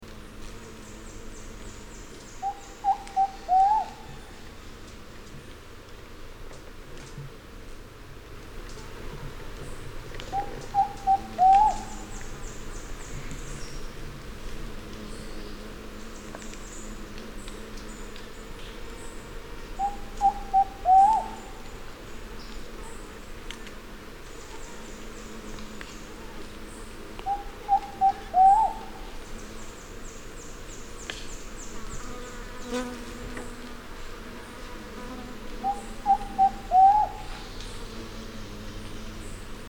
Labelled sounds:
Short-billed Pigeon (Patagioenas nigrirostris)
- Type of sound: song
- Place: Tikal, Peten, Guatemala
- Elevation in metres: 300
- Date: 1994-03-16 07:00